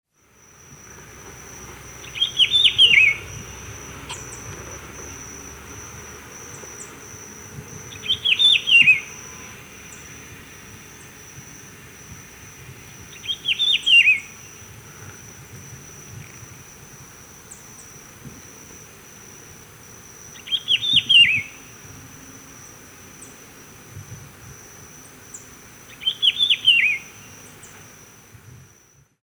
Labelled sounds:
Rufous-browed Peppershrike (Cyclarhis gujanensis)
- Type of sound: song
- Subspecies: contrerasi
- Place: Morona-Santiago: Limón-Santa Susana de Chiviaza road, Ecuador
- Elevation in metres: 1450
- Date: 1997-03-15 12:00